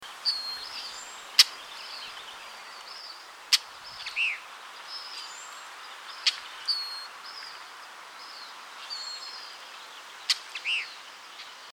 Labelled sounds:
Brewer's Blackbird (Euphagus cyanocephalus)
- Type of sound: call
- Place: San Luis Reservoir SRA--Basalt Campground, Merced County, California, United States
- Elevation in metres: 190
- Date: 2015-05-18 06:03